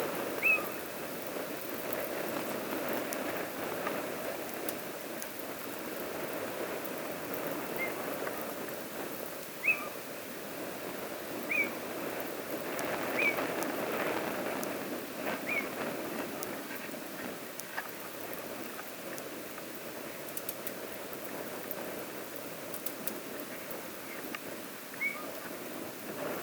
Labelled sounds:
Little Owl (Athene noctua)
- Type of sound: call, song
- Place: Villepreux, Yvelines, Île-de-France, France
- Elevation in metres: 80
- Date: 2020-03-20 00:00